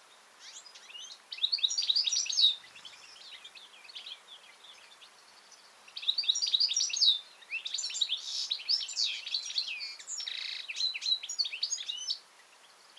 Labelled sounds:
European Goldfinch (Carduelis carduelis)